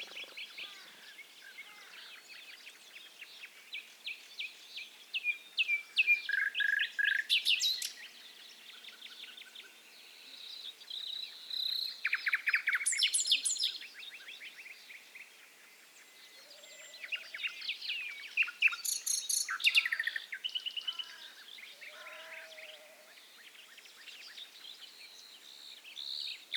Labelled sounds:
Common Nightingale (Luscinia megarhynchos)
- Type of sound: song